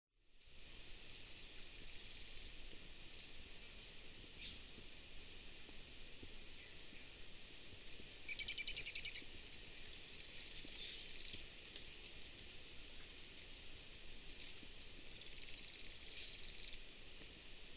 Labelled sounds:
Spotted Piculet (Picumnus pygmaeus)
- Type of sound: song
- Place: Lençóis, State of Bahia, Brazil
- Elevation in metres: 340
- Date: 2020-06-20 09:30